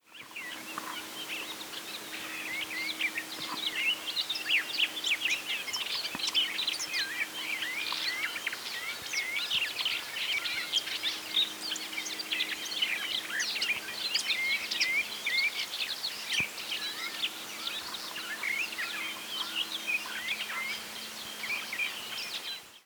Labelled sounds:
Common Whitethroat (Curruca communis)
- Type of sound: song
- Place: Klerksdorp, Southern DC, North West, South Africa
- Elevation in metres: 1400
- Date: 2019-03-12 08:00
- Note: At about 0:01 and again at 0:07 their is the alarm chrrr. In very thick brush and thorn tree area